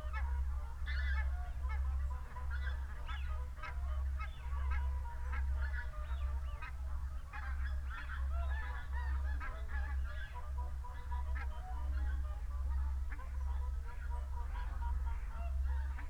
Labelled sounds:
Barnacle Goose (Branta leucopsis)